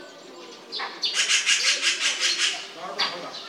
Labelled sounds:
Oriental Magpie (Pica serica)
- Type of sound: call
- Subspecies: serica
- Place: Xuanzhong Si (Temple), Jiaocheng, Shanxi Province, China
- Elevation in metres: 1000
- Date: 2017-05-15 08:00